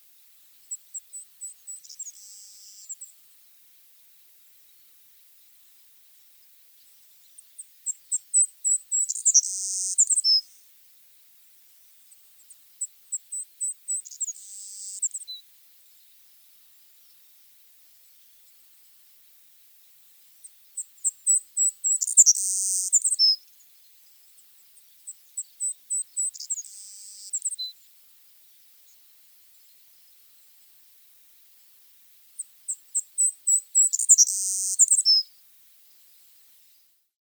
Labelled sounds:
Savannah Sparrow (Passerculus sandwichensis)
- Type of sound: song